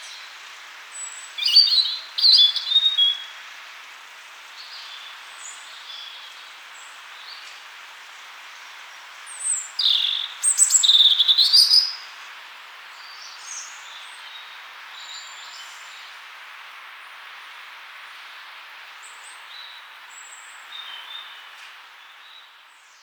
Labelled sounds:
European Robin (Erithacus rubecula)
- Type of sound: song